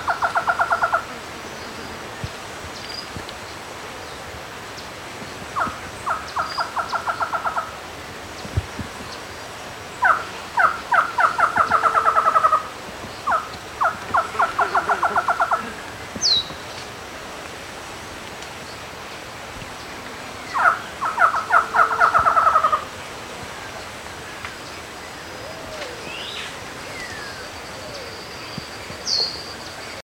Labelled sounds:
Castelnau's Antshrike (Thamnophilus cryptoleucus)
- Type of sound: duet